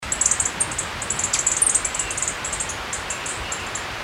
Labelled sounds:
Royal Sunangel (Heliangelus regalis)
- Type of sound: call
- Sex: female
- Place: Zamora-Chinchipe: Filo de Chumbiriatza, tepui 4.5 km SW Las Orchideas, above "Cabañas Yankuam", Nangaritza Valley, Ecuador
- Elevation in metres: 1550
- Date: 2007-04-03 09:06
- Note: Perched. Humid forest